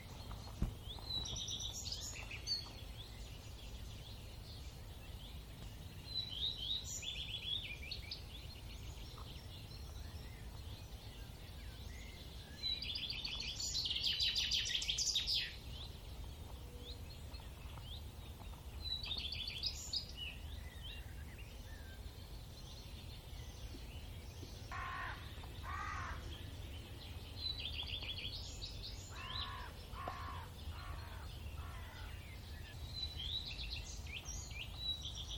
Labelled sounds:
Common Redstart (Phoenicurus phoenicurus)
- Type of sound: call, song
- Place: Region Hannover (near Uetze), Niedersachsen, Germany
- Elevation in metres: 40
- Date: 2021-06-01 07:27
- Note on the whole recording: Tascam DR-05X – recording not modified. Habitat: Trees along meadows